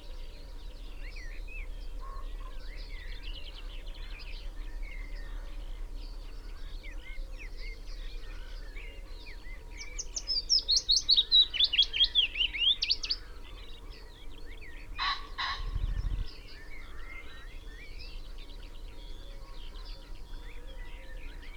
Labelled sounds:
Willow Warbler (Phylloscopus trochilus)
- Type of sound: song